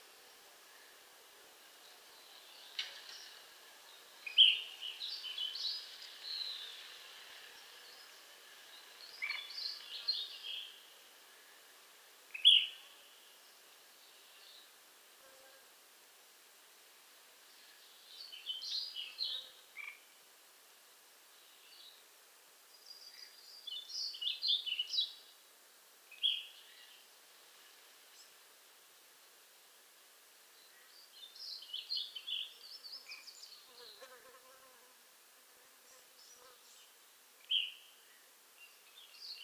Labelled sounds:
Ash-throated Flycatcher (Myiarchus cinerascens)